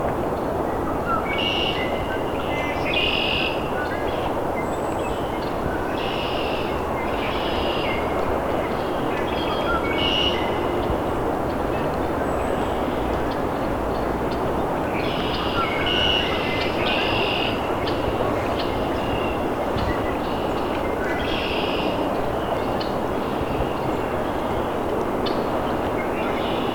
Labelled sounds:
Red-winged Blackbird (Agelaius phoeniceus)
- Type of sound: song
- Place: Michigan, Metro Beach Metropark, United States
- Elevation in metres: 175
- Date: 2007-03-15